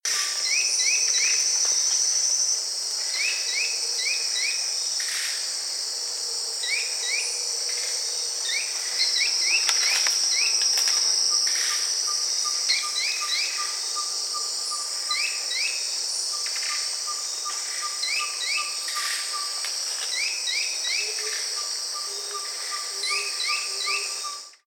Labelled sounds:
Dwarf Tyrant-Manakin (Tyranneutes stolzmanni)
- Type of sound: call
- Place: Sani Lodge, Sucumbíos, Ecuador
- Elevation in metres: 240
- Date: 2019-05-27 10:00